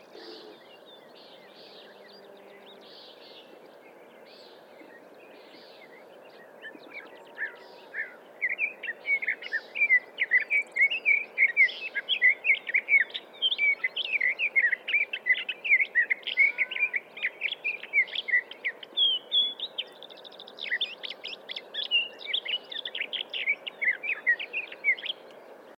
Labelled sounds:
Sage Thrasher (Oreoscoptes montanus)
- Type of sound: song